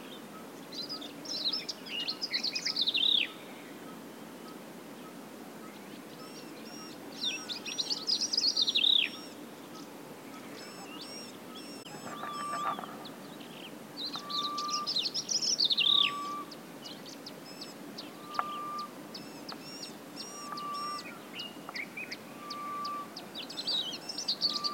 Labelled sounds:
Cape Grassbird (Sphenoeacus afer)
- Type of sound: song
- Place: Rustenburg, Bojanala, North West, South Africa
- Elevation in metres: 1300
- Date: 2018-09-23 06:30